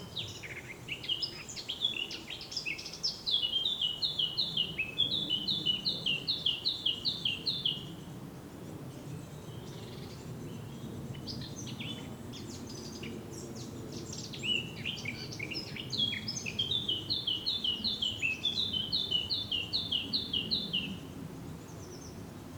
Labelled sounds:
Eurasian Blackcap (Sylvia atricapilla)
- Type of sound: song